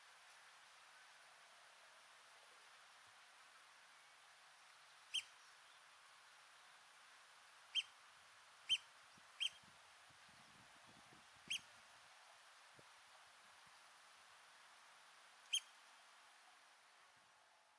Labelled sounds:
Eurasian Oystercatcher (Haematopus ostralegus)
- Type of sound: alarm call